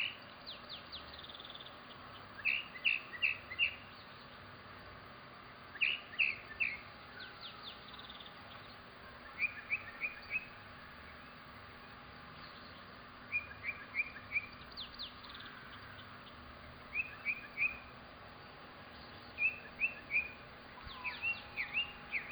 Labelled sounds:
Tropical Mockingbird (Mimus gilvus)
- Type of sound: song